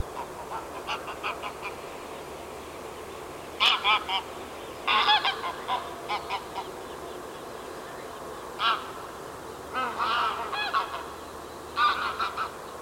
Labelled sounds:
Greylag Goose (Anser anser)
- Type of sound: flight call
- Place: Maarn, Utrechtse Heuvelrug, Utrecht, Netherlands
- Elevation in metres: 10
- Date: 2018-01-23 02:30